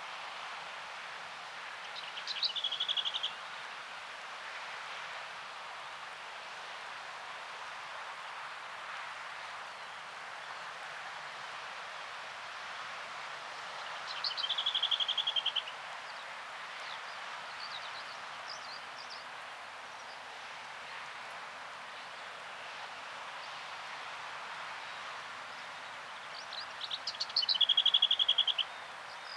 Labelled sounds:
Lesser Whitethroat (Curruca curruca)